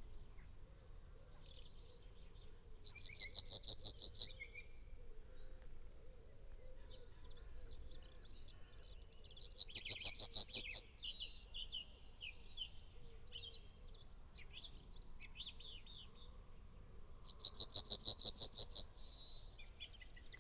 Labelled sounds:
Yellowhammer (Emberiza citrinella)
- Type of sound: song